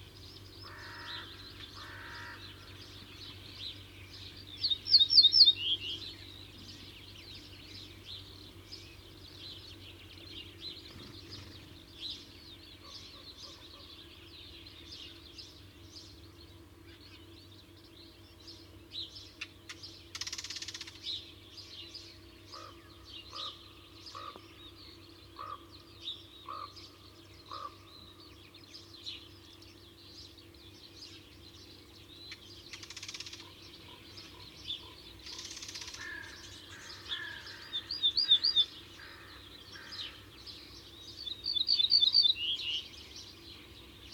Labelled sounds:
Ortolan Bunting (Emberiza hortulana)
- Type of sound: song